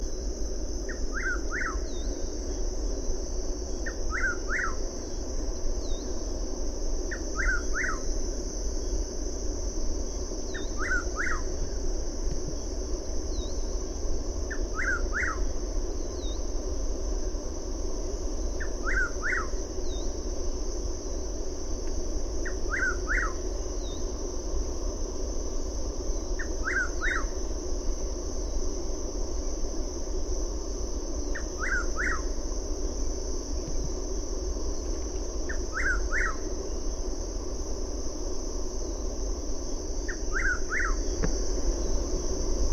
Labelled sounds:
Chuck-will's-widow (Antrostomus carolinensis)
- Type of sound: song
- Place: Minatitlan, refineria de SAnta Alejandrina, Veracruz, Mexico
- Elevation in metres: 40
- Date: 2016-04-06 06:00